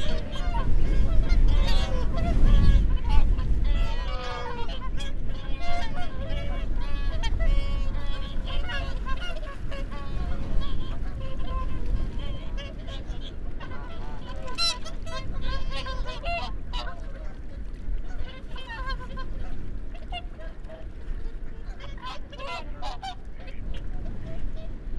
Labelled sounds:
Whooper Swan (Cygnus cygnus)